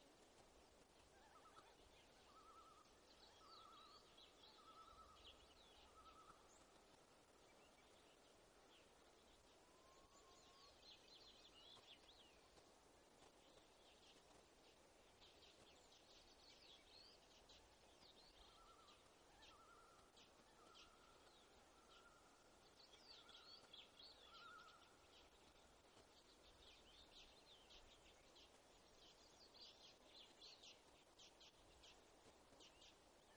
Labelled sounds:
Common Loon (Gavia immer)
- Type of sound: call